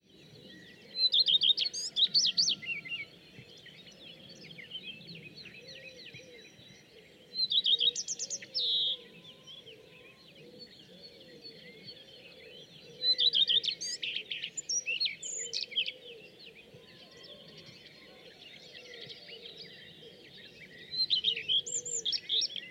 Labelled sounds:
Common Redstart (Phoenicurus phoenicurus)
- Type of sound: song
- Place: Oberrotweil, Kaiserstuhl, Freiburg, Baden-Württemberg, Germany
- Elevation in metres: 240
- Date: 2018-04-15 07:09